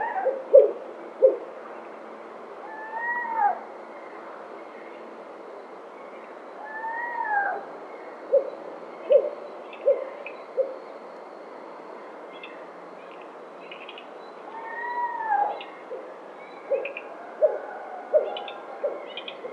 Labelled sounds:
Mottled Owl (Strix virgata)